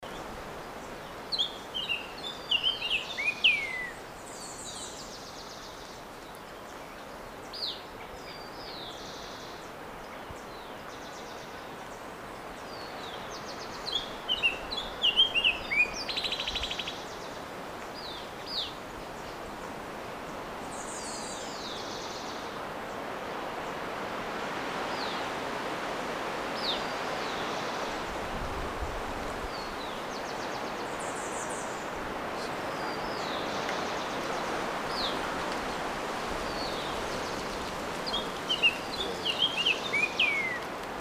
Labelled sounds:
Black-thighed Grosbeak (Pheucticus tibialis)
- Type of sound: song
- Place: Volcan Poas NP, Costa Rica
- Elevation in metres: 2400
- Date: 2012-03-18
- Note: some wind noise